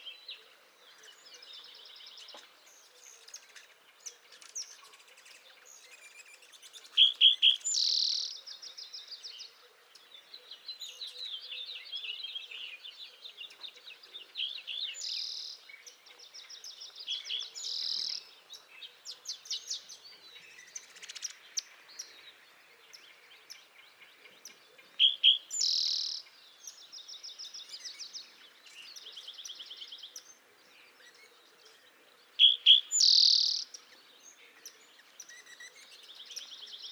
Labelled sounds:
Spotted Towhee (Pipilo maculatus)
- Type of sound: song